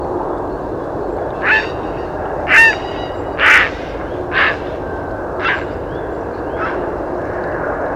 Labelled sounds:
Grey Heron (Ardea cinerea)
- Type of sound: call
- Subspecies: cinerea
- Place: Lexmond, Vijfheerenlanden, Utrecht, Netherlands
- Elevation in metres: 0
- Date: 2021-01-31 10:00